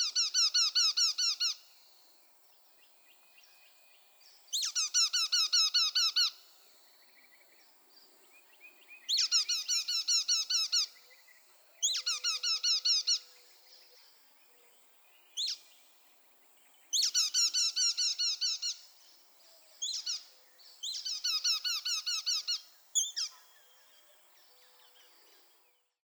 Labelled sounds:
Brown-headed Nuthatch (Sitta pusilla)
- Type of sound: song